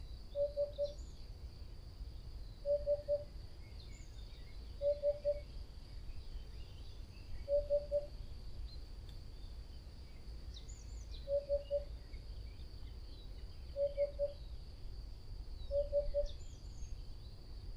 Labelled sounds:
Eurasian Hoopoe (Upupa epops)
- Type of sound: song
- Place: Dahme-Spreewald (near Heidesee), Brandenburg, Germany
- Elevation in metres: 40
- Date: 2021-06-21 05:59